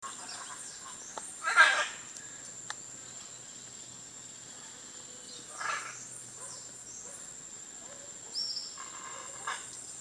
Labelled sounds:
Scarlet Macaw (Ara macao)
- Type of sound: call
- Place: Provincia de Puntarenas, Costa Rica
- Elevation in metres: 5
- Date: 2016-01-07 12:00
- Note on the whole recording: Two birds together in tree